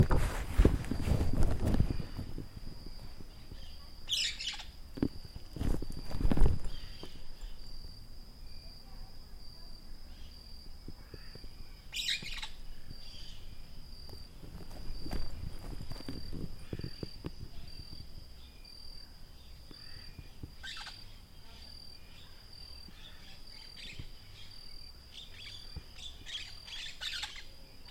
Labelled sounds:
Red-billed Parrot (Pionus sordidus)
- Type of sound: alarm call, call
- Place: Between Cincinnati farm and RNA El Dorado, Sierra nevada de Santa Marta, Magdalena, Colombia
- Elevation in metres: 1800
- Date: 2017-01-09 18:00
- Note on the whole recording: A single individual was seen and heard perched in forest edge near the trail in premontane forest on cuchilla san lorenzo , sierra nevada de Santa Marta. Also one flock of this species was seen flying over the canopy. Recording distance was aprox 8 meters